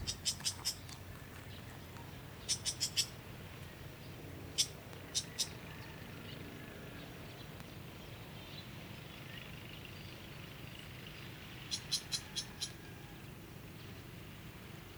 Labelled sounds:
Brown Shrike (Lanius cristatus)
- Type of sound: call
- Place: Panan private resort, Philippines
- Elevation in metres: 10
- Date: 2023-03-31 06:03